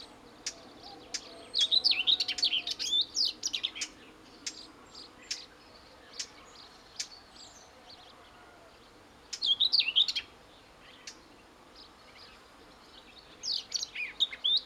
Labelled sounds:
Common Whitethroat (Curruca communis)